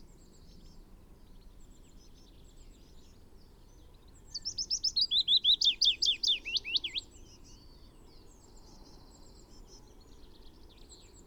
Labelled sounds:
Willow Warbler (Phylloscopus trochilus)